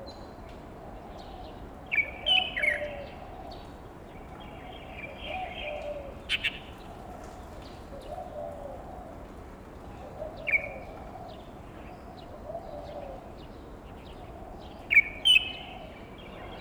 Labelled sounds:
Light-vented Bulbul (Pycnonotus sinensis)